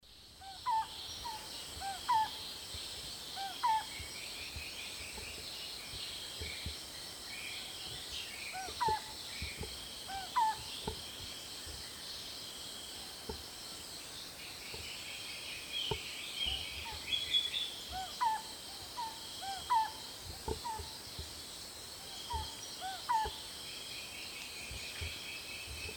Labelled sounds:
Lineated Barbet (Psilopogon lineatus)
- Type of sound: call
- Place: Cát Tiên National Park, Tân Phú, Dong Nai, Vietnam
- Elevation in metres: 140
- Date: 2013-02-12 00:00